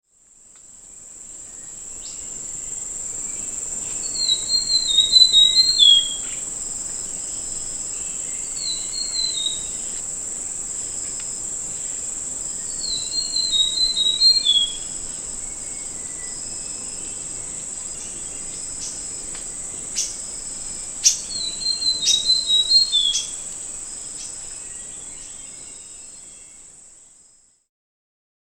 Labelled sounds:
Brown Fulvetta (Alcippe brunneicauda)
- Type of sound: song
- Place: SAFE project, Sabah, Borneo, Malaysia
- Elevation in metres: 400